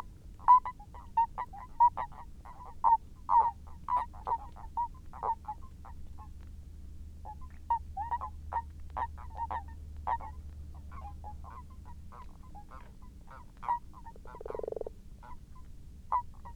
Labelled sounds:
Common Toad (Bufo bufo)
- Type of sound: advertisement call